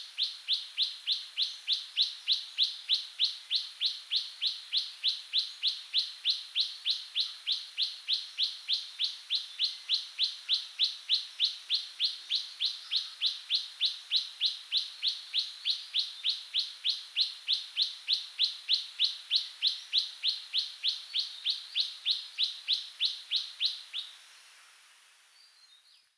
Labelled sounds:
Little Spiderhunter (Arachnothera longirostra)
- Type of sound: song